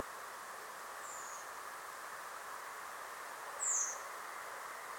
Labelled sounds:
Redwing (Turdus iliacus)
- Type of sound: flight call
- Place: Maarn, Utrechtse Heuvelrug, Utrecht, Netherlands
- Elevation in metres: 10
- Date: 2018-03-21 23:00